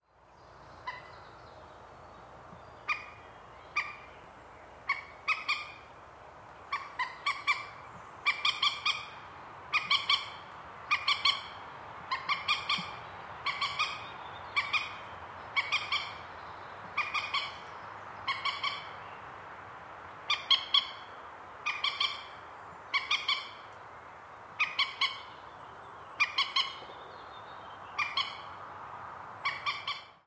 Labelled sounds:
Common Moorhen (Gallinula chloropus)
- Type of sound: call
- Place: Peyrolles-en-Provence, Bouches-du-Rhône, Provence-Alpes-Côte d'Azur, France
- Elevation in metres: 200
- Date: 2015-04-30 10:00